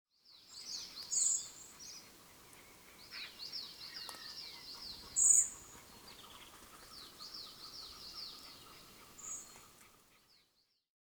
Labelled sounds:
Common Blackbird (Turdus merula)
- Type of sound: flight call
- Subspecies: aterrimus
- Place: Khakestar, Razavi Khorasan Province, Iran
- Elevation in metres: 1800
- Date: 2022-05-03 13:45